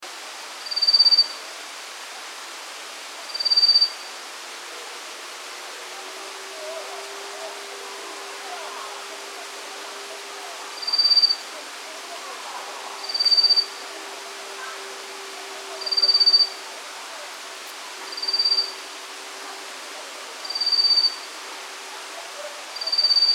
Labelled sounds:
Rufous-faced Warbler (Abroscopus albogularis)
- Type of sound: song
- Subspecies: albogularis
- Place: Fuhu temple, Emei Shan, Sichuan, China
- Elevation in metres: 600
- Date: 2013-05-20 15:00
- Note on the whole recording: high in tall bamboo